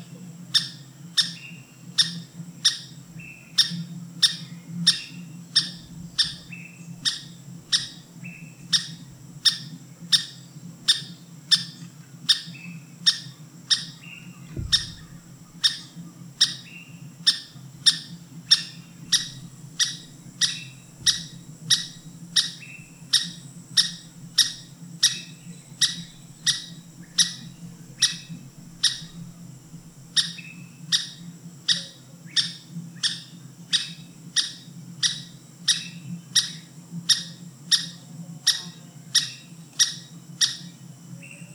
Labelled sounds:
Streaked Flycatcher (Myiodynastes maculatus)
- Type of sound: call